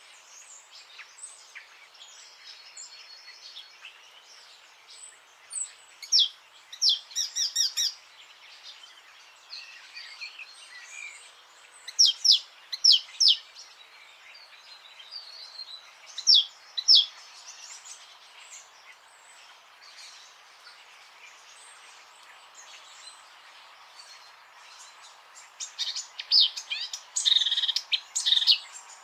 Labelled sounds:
Marsh Warbler (Acrocephalus palustris)
- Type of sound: song